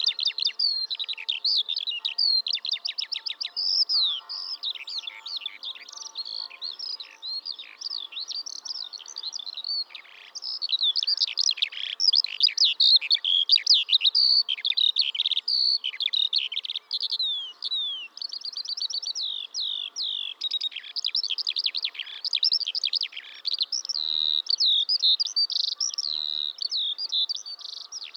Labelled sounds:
Eurasian Skylark (Alauda arvensis)
- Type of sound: song